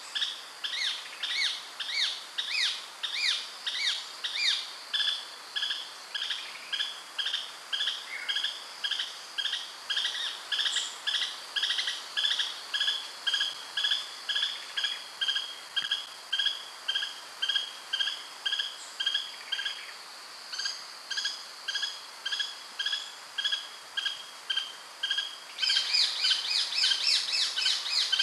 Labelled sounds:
White-collared Foliage-gleaner (Anabazenops fuscus)
- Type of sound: call